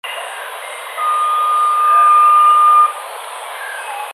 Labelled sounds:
Graceful Pitta (Erythropitta venusta)
- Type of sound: call
- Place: Danau Ranau, Bukit Barisan Selatan NP, Lampung, Sumatra, Indonesia
- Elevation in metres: 1600
- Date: 2009-07-05